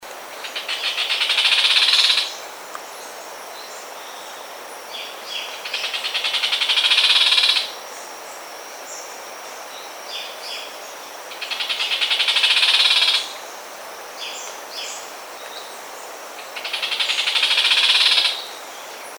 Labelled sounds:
Tepui Foliage-gleaner (Syndactyla roraimae)
- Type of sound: song
- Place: La Escalera, Sierra de Lema, Bolívar, Venezuela
- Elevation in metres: 900
- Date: 2002-05-10 08:00